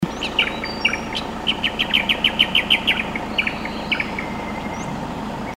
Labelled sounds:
Bronzed Drongo (Dicrurus aeneus)
- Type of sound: song
- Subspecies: aeneus
- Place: Kaeng Krachen National Park, Khao Pakarang, KM 7-12, Phetchaburi, Thailand
- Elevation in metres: 350
- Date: 2012-01-24